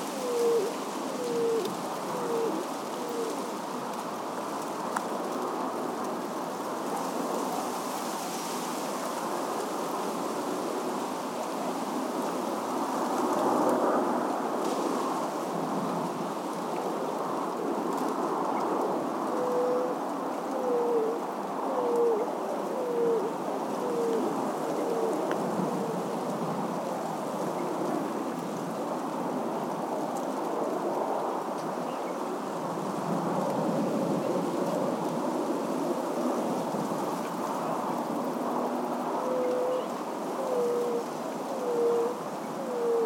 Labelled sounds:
Lesser Roadrunner (Geococcyx velox)
- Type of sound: song